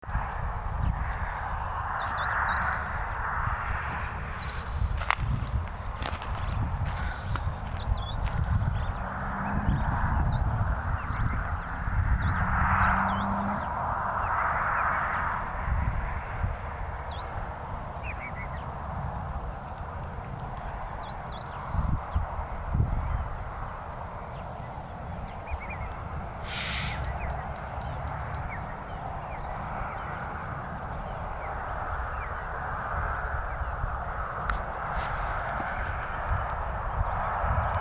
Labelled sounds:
Fairy Flycatcher (Stenostira scita)
- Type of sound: call
- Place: Parking area, FS Botanical Gardens, Free State, South Africa
- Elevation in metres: 1400
- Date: 2018-09-04 09:30